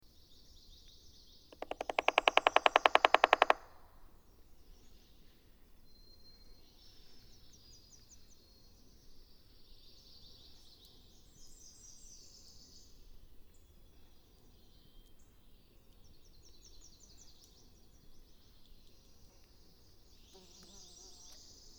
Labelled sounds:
American Three-toed Woodpecker (Picoides dorsalis)
- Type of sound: drumming
- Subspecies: bacatus
- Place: Square Lake Bog, Aroostook Co., Maine, United States
- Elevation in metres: 190
- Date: 2011-05-30 07:10
- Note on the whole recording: natural sound; from a male bird drumming on a dead spruce tree in the middle of an open spruce/larch bog with many dead trees. One of a pair of birds sharing a territory with a Black-backed Woodpecker but not interacting with it